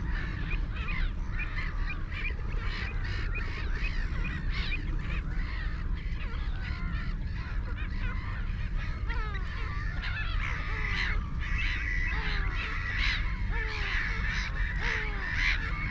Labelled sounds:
Black-headed Gull (Chroicocephalus ridibundus)
- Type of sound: call